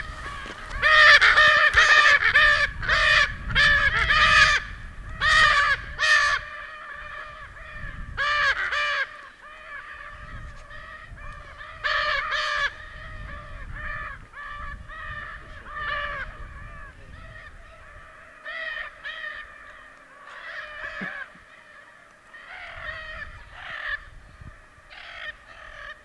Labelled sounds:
Lear's Macaw (Anodorhynchus leari)
- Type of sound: call
- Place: Estação Biológica de Canudos, Canudos-BA, Bahia, Brazil
- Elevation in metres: 500
- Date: 2017-10-31 08:00